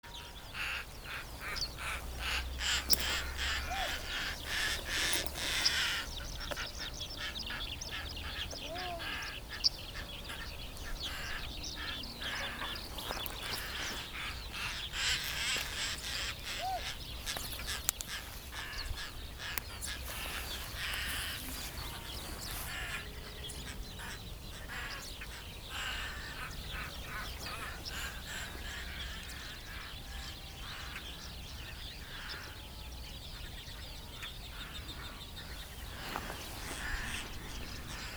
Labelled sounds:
European Roller (Coracias garrulus)
- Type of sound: call, flight call, song
- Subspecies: semenowi
- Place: Jizzakh District, Jizzakh Province, Uzbekistan
- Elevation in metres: 300
- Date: 2014-05-07 05:00